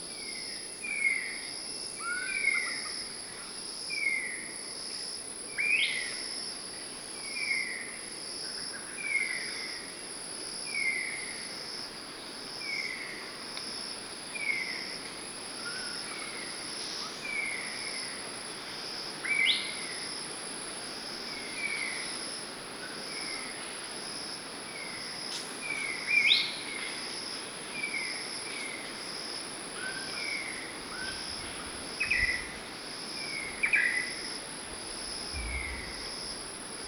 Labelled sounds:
Blue-backed Manakin (Chiroxiphia pareola)
- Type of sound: call, song
- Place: North of Extrema, Departamento de Pando, Bolivia
- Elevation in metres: 320
- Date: 2021-10-14 16:40